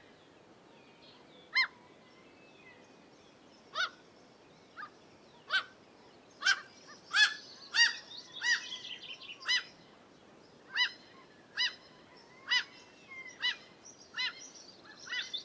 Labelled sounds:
Common Gull (Larus canus)
- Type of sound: call